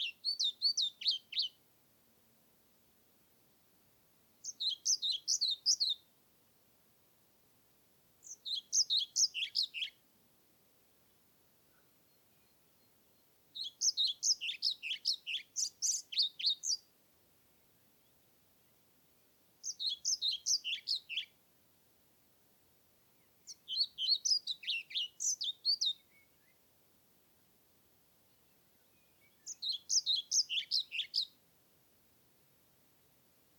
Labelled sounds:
European Pied Flycatcher (Ficedula hypoleuca)
- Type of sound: song